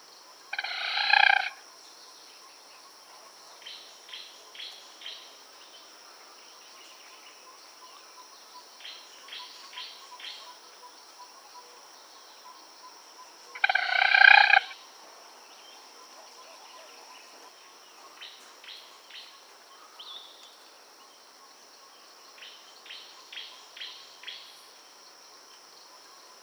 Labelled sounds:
African Broadbill (Smithornis capensis)
- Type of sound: song